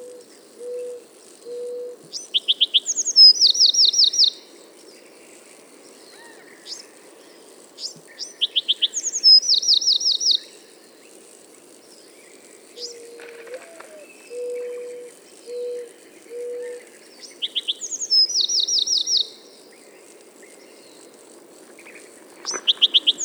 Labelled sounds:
Bewick's Wren (Thryomanes bewickii)